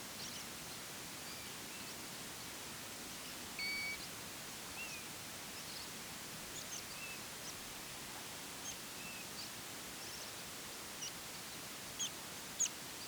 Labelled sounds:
Meadow Pipit (Anthus pratensis)